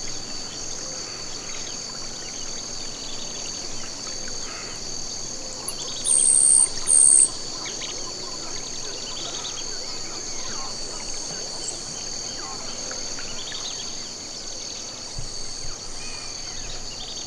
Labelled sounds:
Yellow-browed Sparrow (Ammodramus aurifrons)
- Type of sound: song